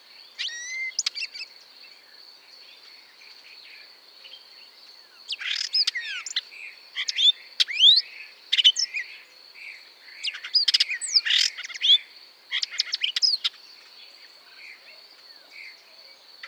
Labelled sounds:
Hooded Oriole (Icterus cucullatus)
- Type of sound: dawn song